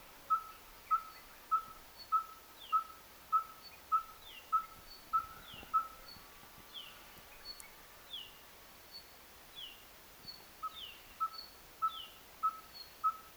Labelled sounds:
Yellow-fronted Tinkerbird (Pogoniulus chrysoconus)
- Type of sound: call